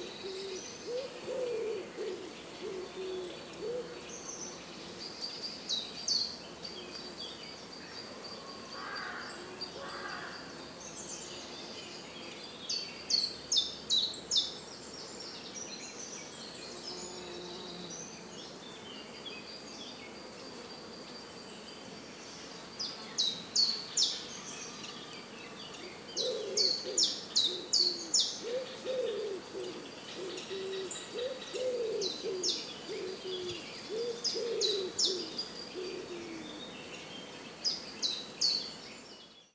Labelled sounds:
Common Chiffchaff (Phylloscopus collybita)
- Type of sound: song